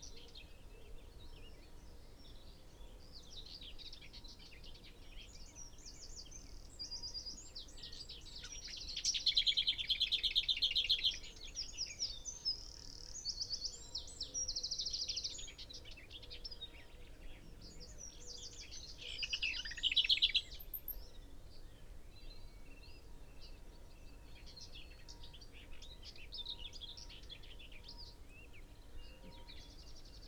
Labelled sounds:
Lesser Whitethroat (Curruca curruca)
- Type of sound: song